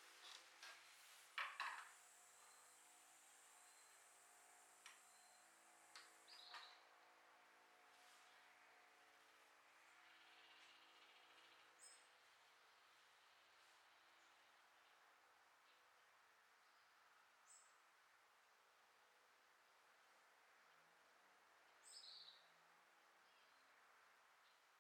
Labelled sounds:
Tropical Kingbird (Tyrannus melancholicus)
- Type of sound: Dawn song